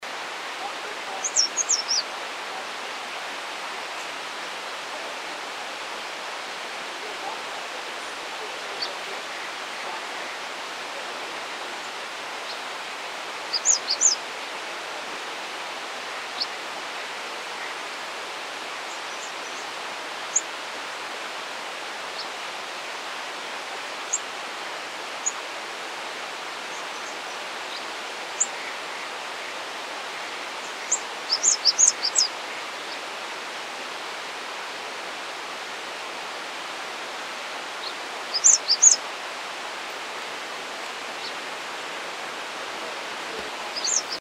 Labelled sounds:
Ashy-throated Warbler (Phylloscopus maculipennis)
- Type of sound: call, song
- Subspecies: maculipennis
- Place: Jigme Dorji National Park, Tashitang, Bhutan
- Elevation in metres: 1700
- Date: 2012-11-05 10:00
- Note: As with a lot of recordings from Bhutan there is a river in the background